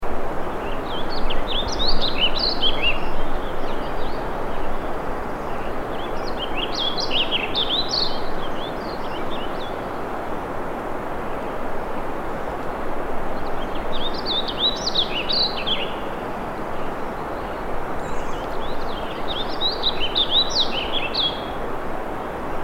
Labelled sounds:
Warbling Vireo (Vireo gilvus)
- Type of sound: song
- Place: Nature Conservancy South Fork Preserve, San Miguel County, Colorado, United States
- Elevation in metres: 2500
- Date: 2014-06-25 06:05
- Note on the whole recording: Western-style song, from inside stand of douglas-fir/aspen grove. Signal amplified several dB